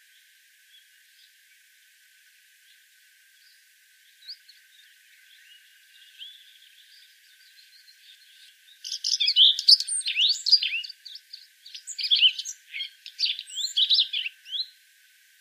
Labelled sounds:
Common Redstart (Phoenicurus phoenicurus)